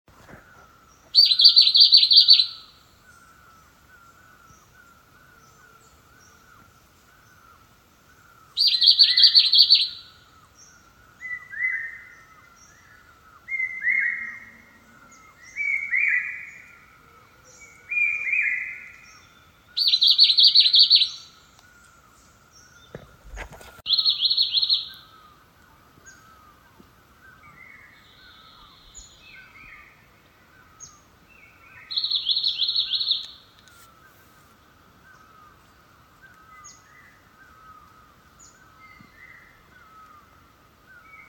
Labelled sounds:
Rufous-throated Wren-Babbler (Spelaeornis caudatus)
- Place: Monka, Mongar, Bhutan
- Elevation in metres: 2000
- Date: 2021-03-24 11:00